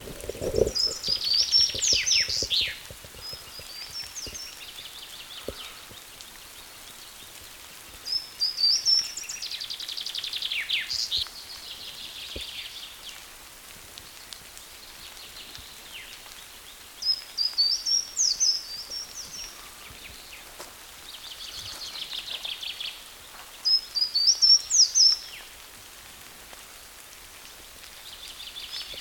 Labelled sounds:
Short-toed Treecreeper (Certhia brachydactyla)
- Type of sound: song
- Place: Troodos, Cyprus
- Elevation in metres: 1700
- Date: 2021-03-12 08:30